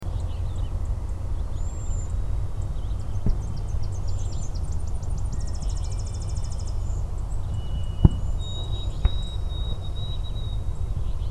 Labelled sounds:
Cedar Waxwing (Bombycilla cedrorum)
- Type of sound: call
- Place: Wood Buffalo (near Fort McMurray), Division No. 16, Alberta, Canada
- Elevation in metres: 260
- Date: 2013-06-17 05:00